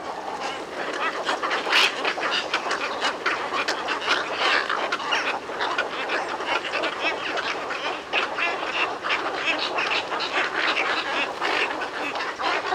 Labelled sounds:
Western Cattle Egret (Bubulcus ibis)
- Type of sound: alarm call, call, flight call, nocturnal flight call
- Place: Arrondissement de Quimper (near Pont-Croix), Finistère, Bretagne, France
- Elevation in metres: 0
- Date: 2023-10-19 20:00